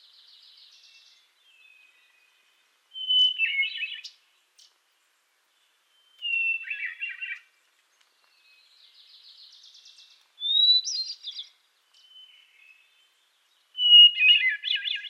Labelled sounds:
Hermit Thrush (Catharus guttatus)
- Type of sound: song